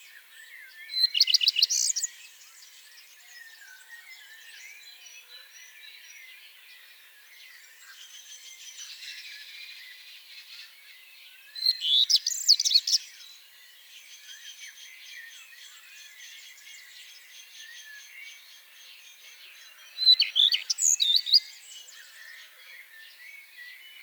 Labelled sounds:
Common Redstart (Phoenicurus phoenicurus)
- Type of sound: song